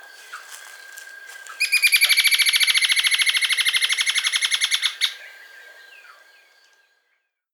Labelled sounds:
Straight-billed Woodcreeper (Dendroplex picus)
- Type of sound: song
- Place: Mana Dulce, Cundinamarca, Colombia
- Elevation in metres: 380
- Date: 2020-03-03 17:30